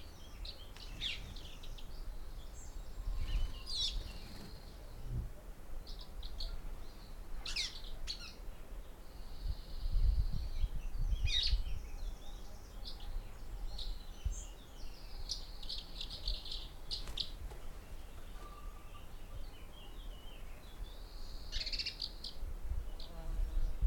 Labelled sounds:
Rock Sparrow (Petronia petronia)
- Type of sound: call